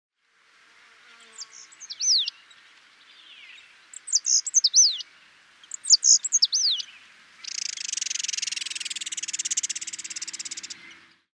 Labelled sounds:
Straw-tailed Whydah (Vidua fischeri)
- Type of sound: song
- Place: South of Yabello, Ethiopia
- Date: 2015-12-15 16:00